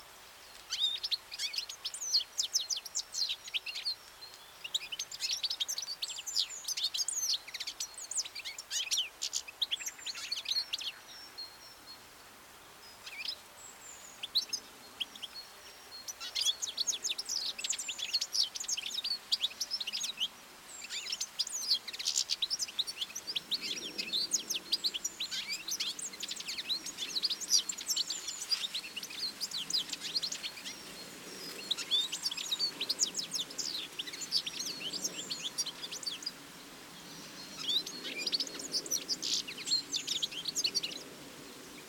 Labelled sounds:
European Goldfinch (Carduelis carduelis)
- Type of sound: song
- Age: adult
- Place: Rodersdorf, Dorneck District, Solothurn, Switzerland
- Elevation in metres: 360
- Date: 2022-01-21 11:30